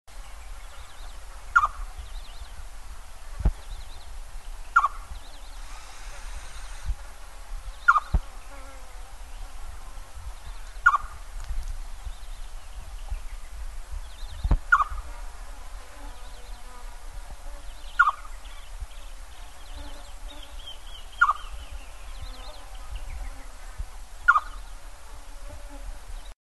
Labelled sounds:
Crested Gallito (Rhinocrypta lanceolata)
- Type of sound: call
- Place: PN Medanos del Chaco, Dpto Boqueron, Paraguay
- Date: 2007-10-12 18:00
- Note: chok calls at dusk: score for single call (actually double call!)